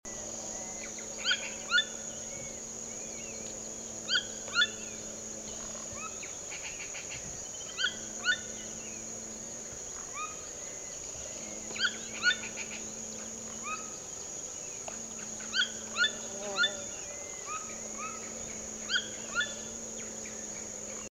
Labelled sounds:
White-throated Toucan (Ramphastos tucanus)
- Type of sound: song
- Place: Bosque de los Carpinteros - San Jorge/Morelia, Caquetá, Colombia
- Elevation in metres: 260
- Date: 2021-12-12 08:30